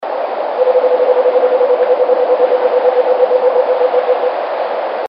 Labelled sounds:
Red-headed Barbet (Eubucco bourcierii)
- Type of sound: song
- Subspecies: aequatorialis
- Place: Tandayapa Bird Lodge, Tandayapa Valley, Pichincha, Ecuador
- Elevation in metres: 1800
- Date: 2000-11-17 11:00